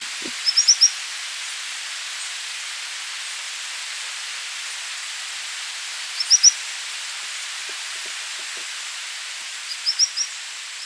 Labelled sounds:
Tropical Kingbird (Tyrannus melancholicus)
- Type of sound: call
- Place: Montsinéry-Tonnegrande, Rivière des Cascades, French Guiana
- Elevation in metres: 10
- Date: 2018-05-20 18:00